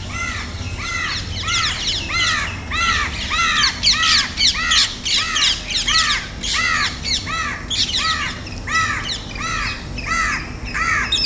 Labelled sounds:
Rose-ringed Parakeet (Psittacula krameri)
- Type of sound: alarm call